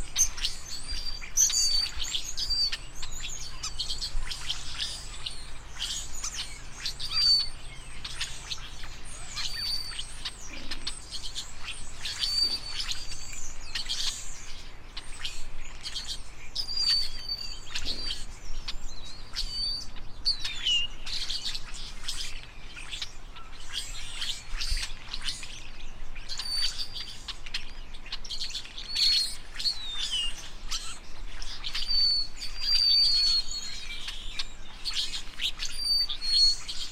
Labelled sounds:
Brewer's Blackbird (Euphagus cyanocephalus)